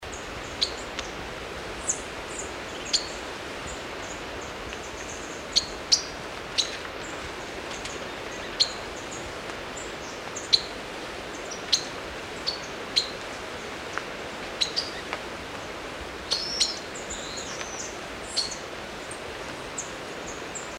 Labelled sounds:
Streaked Tuftedcheek (Pseudocolaptes boissonneautii)
- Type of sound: call
- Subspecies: oberholseri
- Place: Zamora-Chinchipe: Reserva Tapichalaca, near Q. Cristopher Parson, Ecuador
- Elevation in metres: 2000
- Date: 2004-02-09 09:53
- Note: 2 birds. Tall humid forest